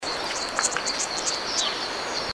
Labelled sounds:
Malagasy Palm Swift (Cypsiurus gracilis)
- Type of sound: call, flight call
- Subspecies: gracilis
- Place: Ranomafana National Park, Fianarantsoa, Madagascar
- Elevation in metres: 1100
- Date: 2013-12-23 17:30